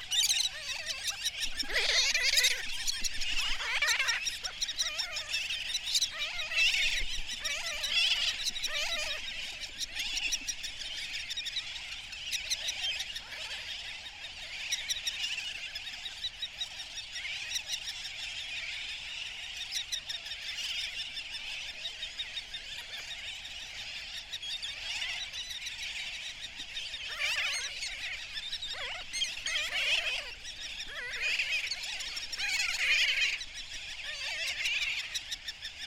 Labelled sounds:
Sooty Tern (Onychoprion fuscatus)
- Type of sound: call